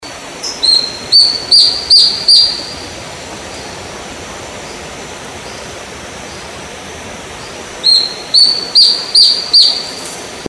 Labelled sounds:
Magdalena Antbird (Sipia palliata)
- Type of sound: song
- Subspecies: palliata
- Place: Rio Claro, Doradal, Antioquia, Colombia
- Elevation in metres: 600
- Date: 2007-11-17 09:00